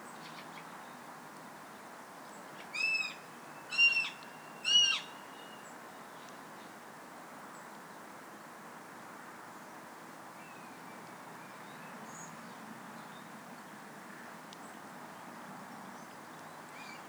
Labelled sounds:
Common Buzzard (Buteo buteo)
- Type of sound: call